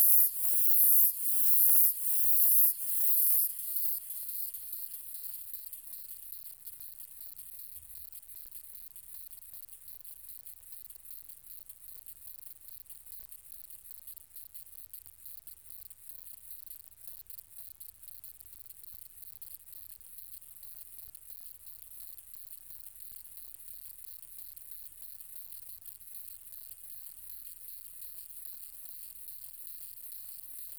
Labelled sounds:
Stripe-winged Grasshopper (Stenobothrus lineatus)
- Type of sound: courtship song